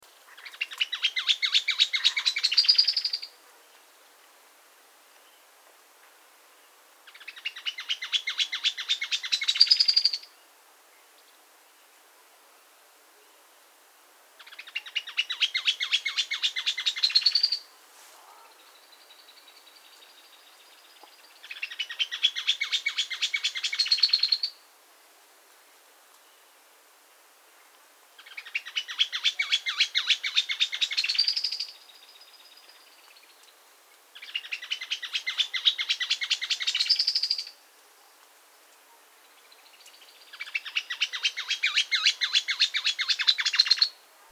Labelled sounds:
Dusky-tailed Canastero (Pseudasthenes humicola)
- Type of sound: song
- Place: PN La Campana, Chile
- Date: 2010-02-12 10:00